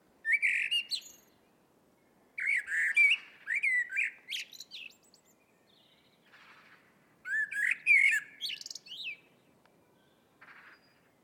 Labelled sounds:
Common Blackbird (Turdus merula)
- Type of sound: song